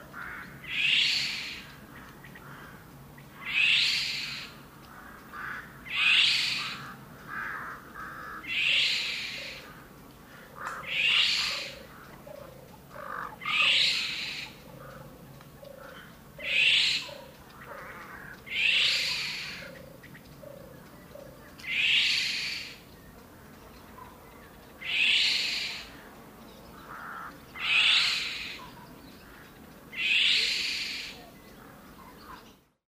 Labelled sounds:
Eurasian Golden Oriole (Oriolus oriolus)
- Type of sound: call